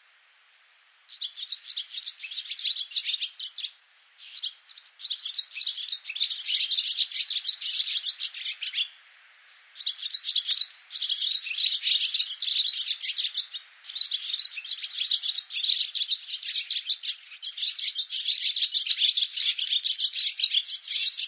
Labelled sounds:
Barn Swallow (Hirundo rustica)
- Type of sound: song